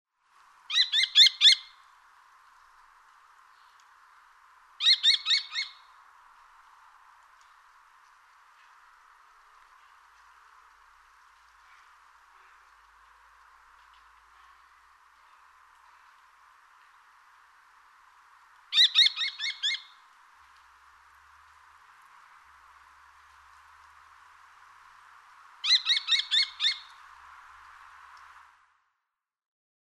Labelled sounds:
Common Kestrel (Falco tinnunculus)
- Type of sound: call, flight call
- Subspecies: tinnunculus
- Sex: male
- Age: adult
- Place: Gmina Sochaczew (near Mokas), sochaczewski, mazowieckie, Poland
- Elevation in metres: 80
- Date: 2020-04-14 13:00